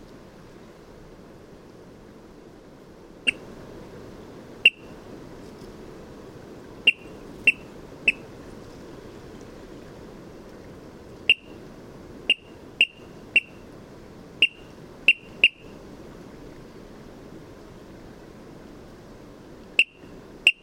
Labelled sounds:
Water Rail (Rallus aquaticus)
- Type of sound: call